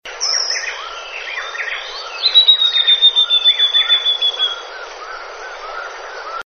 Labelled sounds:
Rufous-breasted Leaftosser (Sclerurus scansor)
- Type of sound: song
- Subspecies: cearensis
- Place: Ubajara, Ceara, Brazil
- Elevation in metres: 850
- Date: 2013-05-14 06:00